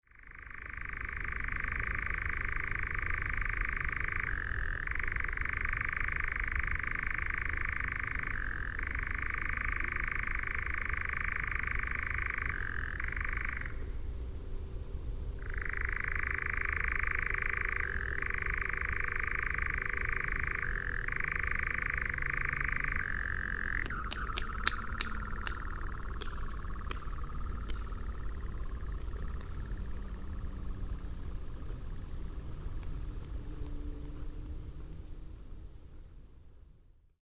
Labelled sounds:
European Nightjar (Caprimulgus europaeus)
- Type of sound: song
- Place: Dur Hill Down, New Forest, Hampshire, United Kingdom
- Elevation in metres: 50
- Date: 2009-08-08 21:10
- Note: Part of churring sequence, ending in wingflaps